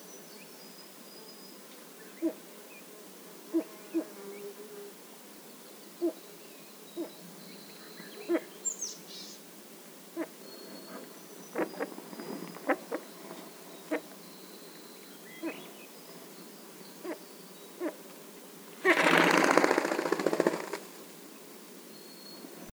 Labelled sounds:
Spruce Grouse (Canachites canadensis)